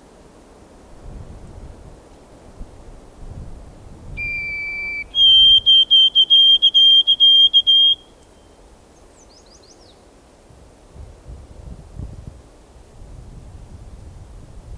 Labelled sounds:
White-throated Sparrow (Zonotrichia albicollis)
- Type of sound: song